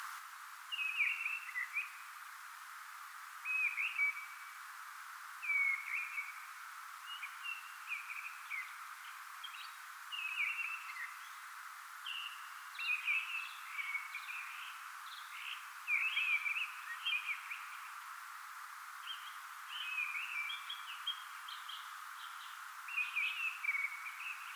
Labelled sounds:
Song Thrush (Turdus philomelos)
- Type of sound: song
- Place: Siebentischwald, Augsburg, Bavarian Swabia, Bavaria -rewe.tassi 1, Germany
- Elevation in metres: 500
- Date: 2016-03-14 17:30